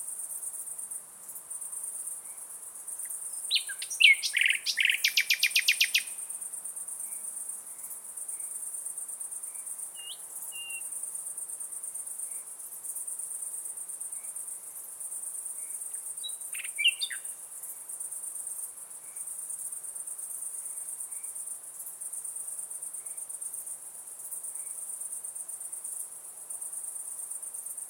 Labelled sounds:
Common Nightingale (Luscinia megarhynchos)
- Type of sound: song